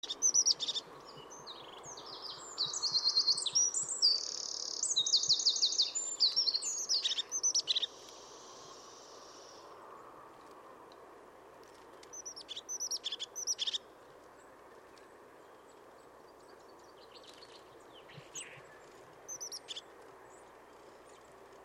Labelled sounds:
European Crested Tit (Lophophanes cristatus)
- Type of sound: call
- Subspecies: scoticus
- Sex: female, male
- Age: adult
- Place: Great Britain, Highland Council, Scotland, United Kingdom
- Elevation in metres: 220
- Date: 2020-03-28 12:36
- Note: Pair feeding in the Scot's Pine canopy